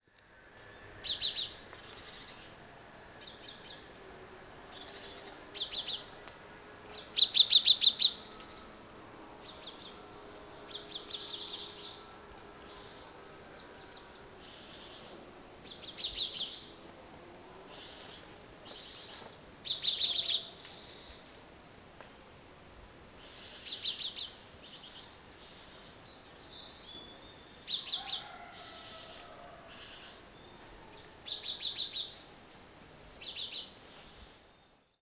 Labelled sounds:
Great Tit (Parus major)
- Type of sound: call
- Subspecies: excelsus
- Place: Centre de Camping, Ain Soltane, Ghardimaou, Gouvernorat de Jendouba, Tunisia
- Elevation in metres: 750
- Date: 2015-11-13 08:00
- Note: A small group in an oak tree. 'F. coelebs africana'-like calls